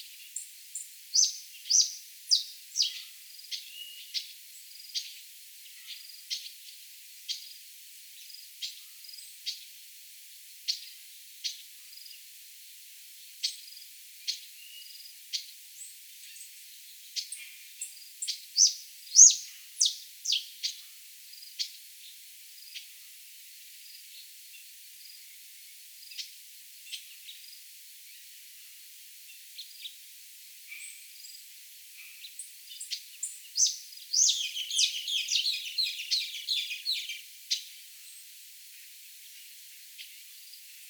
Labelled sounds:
Rusty-crowned Ground Sparrow (Melozone kieneri)
- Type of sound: song
- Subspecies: rubricata
- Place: Tres de Mayo, Emiliano Zapata, Morelos, Mexico
- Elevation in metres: 1500
- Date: 2020-07-26 08:00